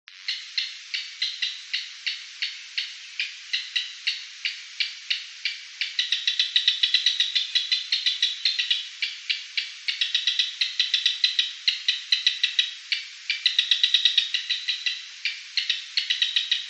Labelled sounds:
Black-backed Woodpecker (Picoides arcticus)
- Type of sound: alarm call, call
- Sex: female, male
- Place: Graveyard Meadows, Madera County, California, United States
- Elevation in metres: 2100
- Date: 2016-06-16 15:19
- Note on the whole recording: While walking through an upland area of Graveyard Meadows, a F BBWO began an alarm call that went on for four minutes. The M flew in an gave one chattered call, then left. Nestlings were heard near the end of this period, and the cavity was found in a Lodgepole Pine. Recorded with a telescoping shotgun mic through an iPhone. The audio has been run through an equalizer to remove white noise, a noise reduction filter, and the gain has been increased